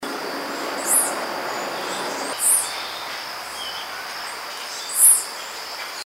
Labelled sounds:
Silver-throated Tanager (Tangara icterocephala)
- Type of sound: call
- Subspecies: frantzii
- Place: Estación Biológica Las Cruces, San Vito de Coto Brus, Puntarenas, Costa Rica
- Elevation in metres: 1200
- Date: 2012-07-05